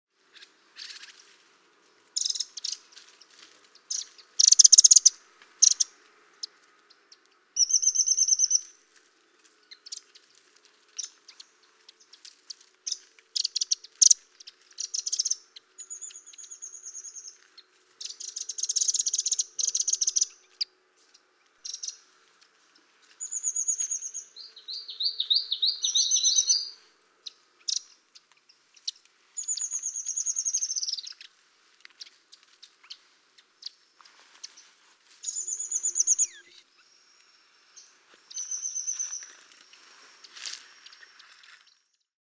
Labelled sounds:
Yellow-throated Fulvetta (Schoeniparus cinereus)